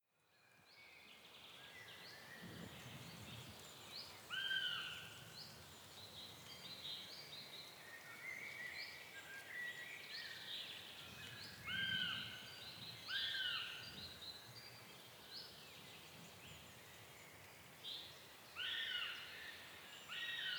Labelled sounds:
Northern Goshawk (Accipiter gentilis)
- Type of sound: call
- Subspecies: gentilis
- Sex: female
- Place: Naturpark Stromberg-Heuchelberg, Baden-Württemberg, Germany
- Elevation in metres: 360
- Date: 2019-04-06 16:50
- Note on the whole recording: Female Goshawk calling for at least 40 minutes in mixed forest (this is an extract of a longer recording). The short series of "kyak"-calls might be uttered by a male. This is the same spot where I observed and recorded copulating Goshawks last year, and about 50 meters from where I found feathers of a plucked Buzzard Buteo buteo some weeks ago (2019-02-22). High-pass filter 75 Hz 48 dB, 400 Hz 6 dB. Volume +10 dB. Not exact location due to conservation